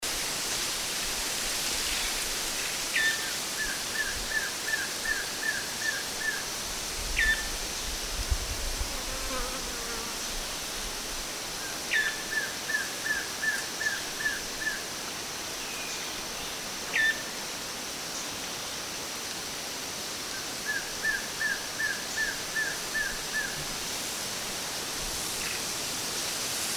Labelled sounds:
White-bearded Antshrike (Biatas nigropectus)
- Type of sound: song
- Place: Parque Provincial Cruce Caballero, Argentina
- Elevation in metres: 650
- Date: 2014-04-14 13:00